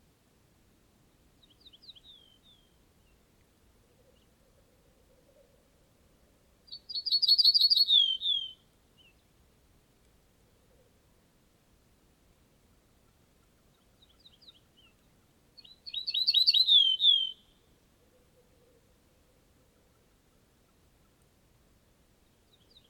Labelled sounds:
Ortolan Bunting (Emberiza hortulana)
- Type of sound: song